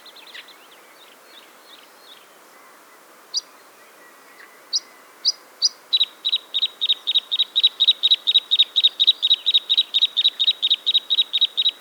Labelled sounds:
Bluethroat (Luscinia svecica)
- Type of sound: song